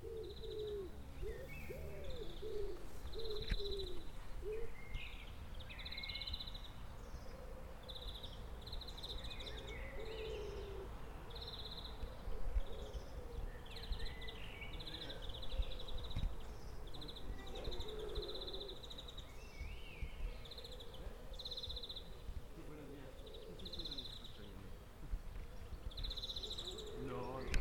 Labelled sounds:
European Greenfinch (Chloris chloris)
- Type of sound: song